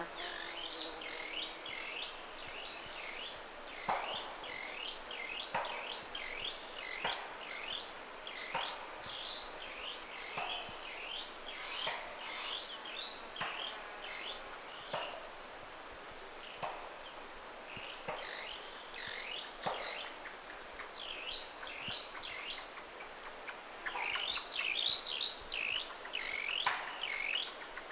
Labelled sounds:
Retz's Helmetshrike (Prionops retzii)
- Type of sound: call